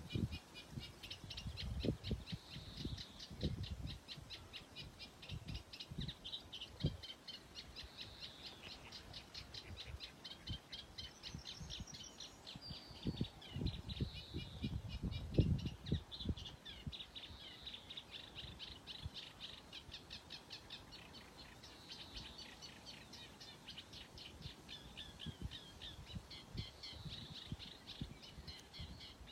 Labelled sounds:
Eurasian Reed Warbler (Acrocephalus scirpaceus)
- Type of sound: song